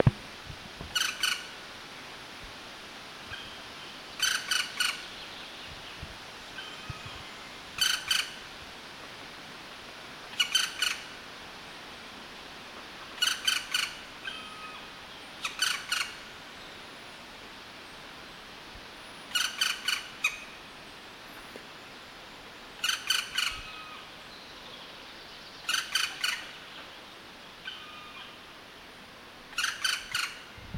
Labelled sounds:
Black Woodpecker (Dryocopus martius)
- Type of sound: call
- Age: juvenile
- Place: Gmina Białowieża (near Białowieża), Powiat hajnowski, podlaskie, Poland
- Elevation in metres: 170
- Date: 2019-06-08 08:00
- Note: Juvenile birds observed while leaving the nest